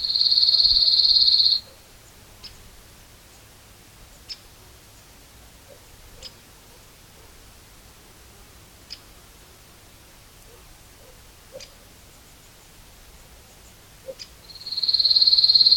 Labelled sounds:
Cirl Bunting (Emberiza cirlus)
- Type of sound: song